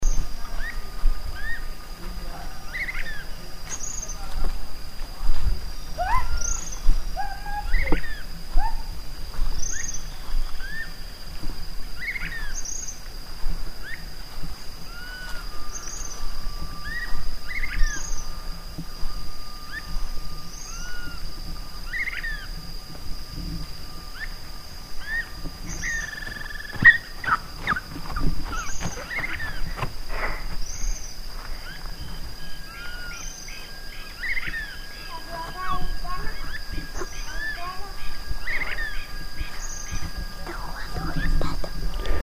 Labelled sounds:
Swainson's Flycatcher (Myiarchus swainsoni)
- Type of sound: song
- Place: Estancia San Alonso (CLT), Ibera, Corrientes, Argentina
- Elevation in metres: 50
- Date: 2012-01-14